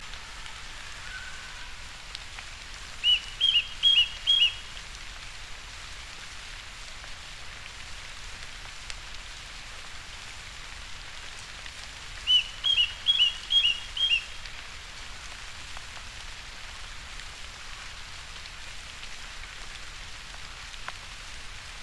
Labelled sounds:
Willis's Antbird (Cercomacroides laeta)